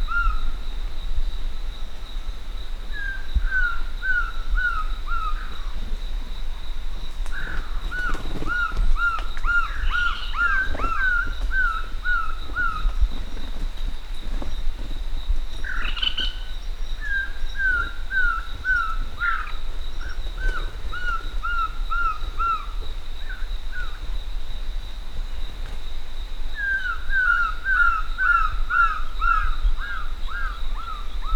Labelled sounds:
Black-throated Trogon (Trogon rufus)